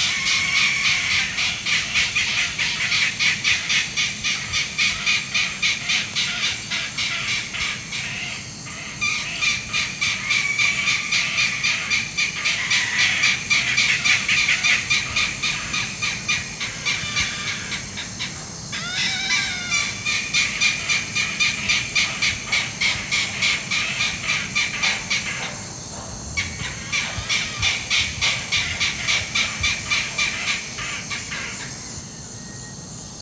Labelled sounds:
Black Caracara (Daptrius ater)